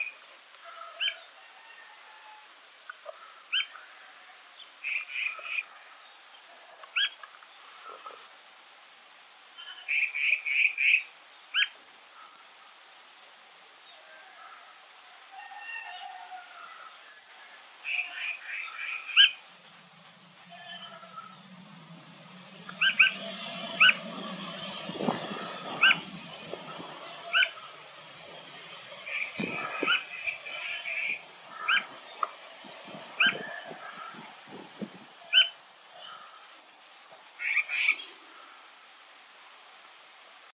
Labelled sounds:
Asir Magpie (Pica asirensis)
- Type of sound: call
- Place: Abha, Aseer Province, Saudi Arabia
- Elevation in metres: 2700
- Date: 2020-01-10 08:30
- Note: A soft note given possibly by an immature bird. The same or another gave a similar note while foraging in a furrowed field with others. It drew in close to another bird and behaved as if it was observing it, perhaps an adult teaching foraging techniques